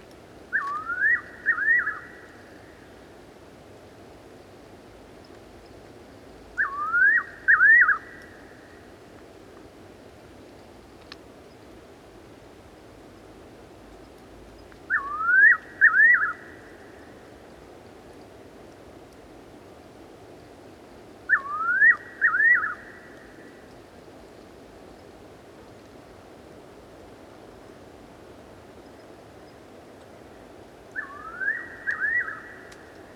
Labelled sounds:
Fiery-necked Nightjar (Caprimulgus pectoralis)
- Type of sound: song